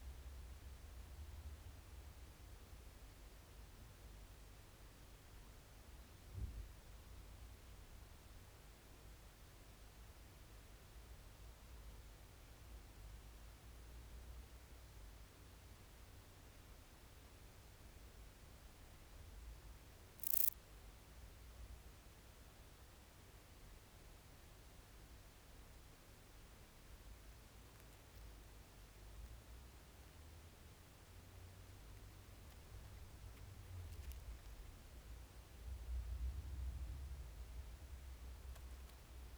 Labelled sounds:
Euthystira brachyptera
- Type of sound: calling song
- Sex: male
- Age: adult
- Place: (Calabria) above Lago Arvo, 1331m, 18VI2010 loc3, Italy
- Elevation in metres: 1331
- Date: 2010-07-09 13:34
- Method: studio recording
- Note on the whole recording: 2m (l+r)